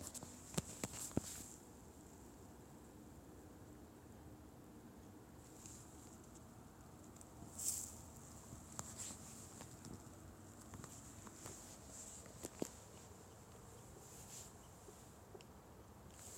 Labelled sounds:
Water Rail (Rallus aquaticus)
- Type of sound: call